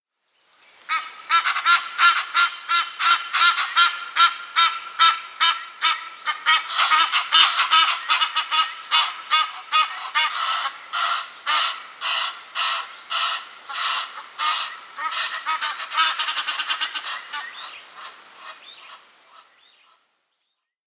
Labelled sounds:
Egyptian Goose (Alopochen aegyptiaca)
- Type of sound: call, flight call
- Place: Waters Meeting Nature Reserve, Bathurst, Eastern Cape, South Africa
- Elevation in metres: 10
- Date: 2018-07-07 10:20
- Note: Pair chasing another intruding pair from a cliff face